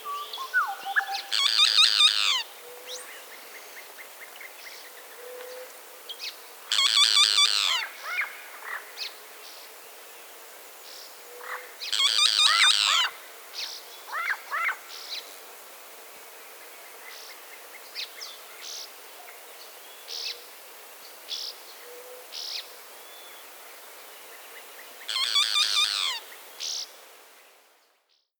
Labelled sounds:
Boat-billed Flycatcher (Megarynchus pitangua)
- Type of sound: call
- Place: Mana Dulce, Cundinamarca, Colombia
- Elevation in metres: 380
- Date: 2020-03-03 16:30
- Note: same ind. as XC533968